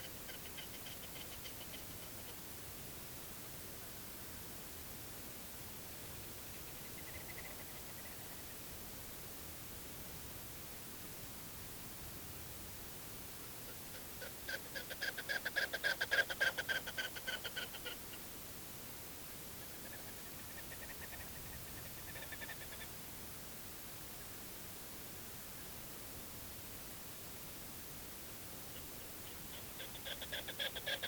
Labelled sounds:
Magellanic Snipe (Gallinago magellanica)